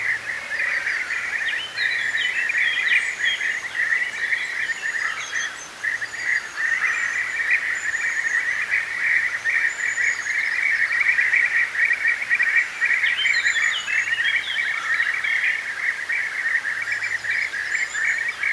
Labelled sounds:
European Bee-eater (Merops apiaster)
- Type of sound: song